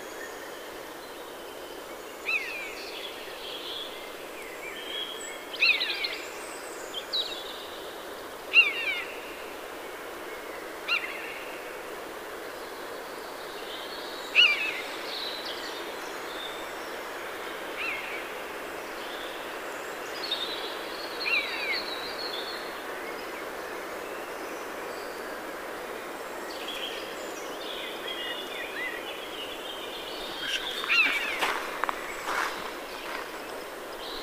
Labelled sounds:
Common Buzzard (Buteo buteo)